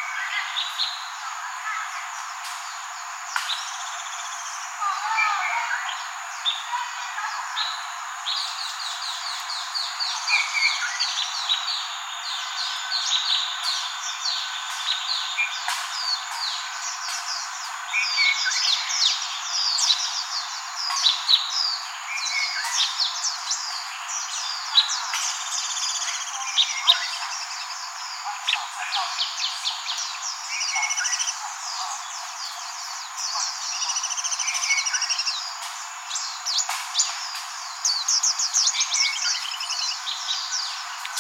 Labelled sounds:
Streak-breasted Scimitar Babbler (Pomatorhinus ruficollis)
- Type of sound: song